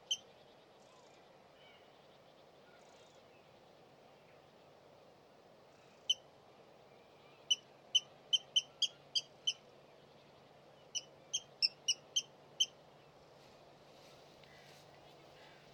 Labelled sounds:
Water Rail (Rallus aquaticus)
- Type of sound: call